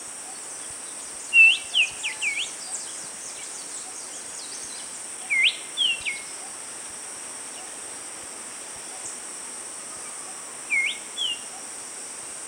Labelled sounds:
Yellow-bellied Whistler (Pachycephala philippinensis)
- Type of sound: song
- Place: Davao City, Davao del Sur, Davao Region, Philippines
- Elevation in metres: 1100
- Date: 1985-03-23 11:00
- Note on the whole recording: A few m up in dense undergrowth, on primary forest slope at 1100m